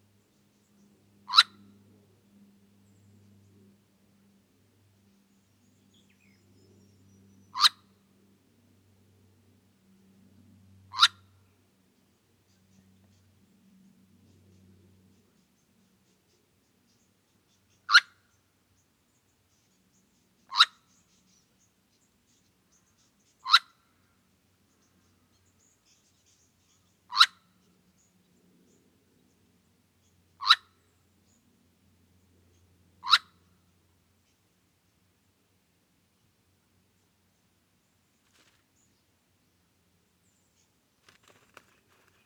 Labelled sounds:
Little Wattlebird (Anthochaera chrysoptera)
- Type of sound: call